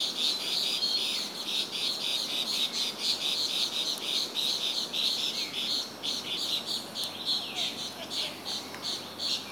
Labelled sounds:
Steere's Liocichla (Liocichla steerii)
- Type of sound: alarm call
- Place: Fuxing District, Taoyuan City, Taiwan
- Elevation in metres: 1600
- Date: 2017-06-11 09:30